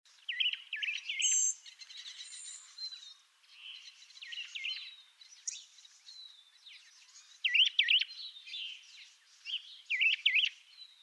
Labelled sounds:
Crissal Thrasher (Toxostoma crissale)
- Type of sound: call
- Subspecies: crissale
- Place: Rodeo, Hidalgo County, New Mexico, United States
- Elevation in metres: 1200
- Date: 2014-10-19 07:14
- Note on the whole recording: calling from an exposed perch on top of short mesquites; some good stretches, including roughly two to three minutes out, but also distant vehicles at times, partly filtered